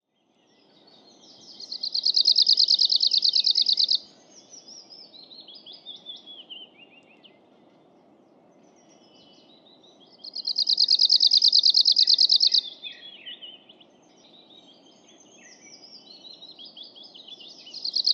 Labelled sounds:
Arctic Warbler (Phylloscopus borealis)
- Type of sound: song
- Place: Tjulträsk, Sorsele Municipality, Västerbotten County, Sweden
- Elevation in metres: 550
- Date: 2023-06-29 02:30